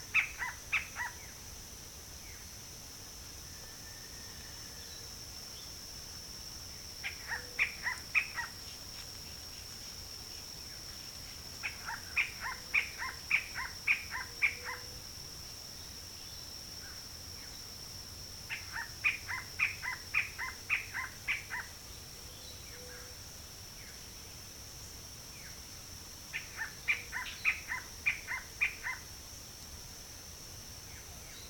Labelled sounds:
Jet Antbird (Cercomacra nigricans)